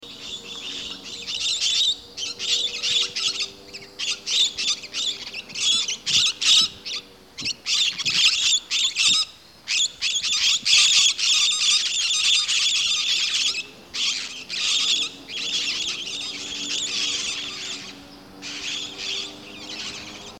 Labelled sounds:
White-crowned Parrot (Pionus senilis)
- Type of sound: flight call
- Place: Highway to Wilson Botanical Garden, Las Cruces, Puntaneras, Costa Rica
- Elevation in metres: 1000
- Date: 1993-11-25
- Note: score for multiple calls